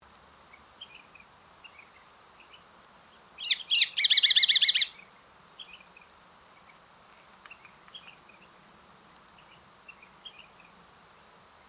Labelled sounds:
Canyon Towhee (Melozone fusca)
- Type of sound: dawn song, song
- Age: adult
- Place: Date Creek Ranch (Private), Yavapai County, Arizona, United States
- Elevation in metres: 900
- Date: 2022-05-15 05:00
- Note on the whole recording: About 10m away in desert wash